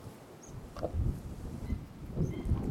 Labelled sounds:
Water Pipit (Anthus spinoletta)
- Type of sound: call, flight call
- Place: Bouligneux, Ain, Auvergne-Rhône-Alpes, France
- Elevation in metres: 280
- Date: 2021-02-27 10:30